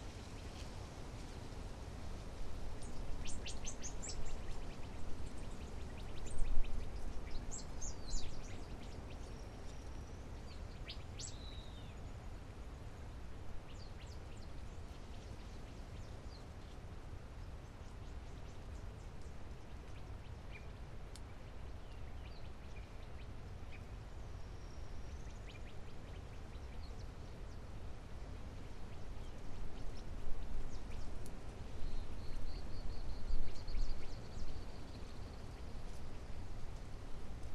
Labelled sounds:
Tit-like Dacnis (Xenodacnis parina)
- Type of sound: call